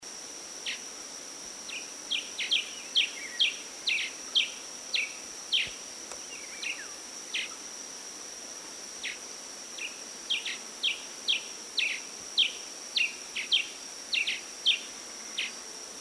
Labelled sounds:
White-lined Tanager (Tachyphonus rufus)
- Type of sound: song
- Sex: male
- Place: IBAMA reserve between Teresina and Altos, PI, Brazil
- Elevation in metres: 220
- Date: 1998-03-07 08:00